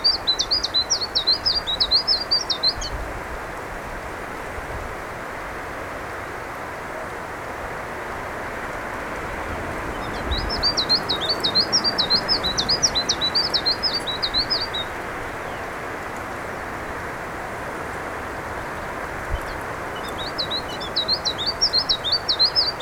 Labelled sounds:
Common Chiffchaff (Phylloscopus collybita)
- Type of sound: song